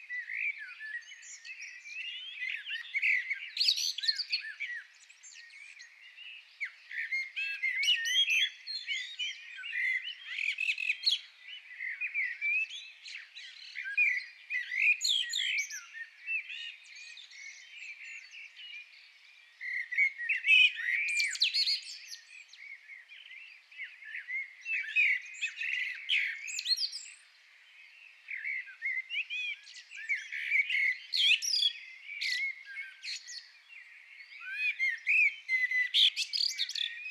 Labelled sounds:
Common Blackbird (Turdus merula)